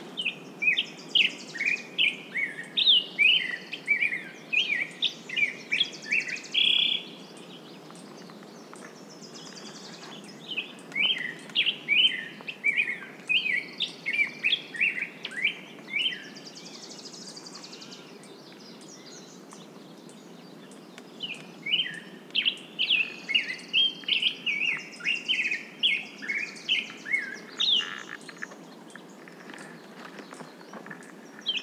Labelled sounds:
Black-headed Grosbeak (Pheucticus melanocephalus)
- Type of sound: song